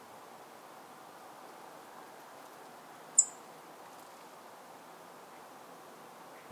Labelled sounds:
Song Thrush (Turdus philomelos)
- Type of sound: aberrant, flight call, nocturnal flight call
- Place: Ida Gerhard, Netherlands
- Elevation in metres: 10
- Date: 2021-10-09 00:31
- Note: second lower harmonic.. not usual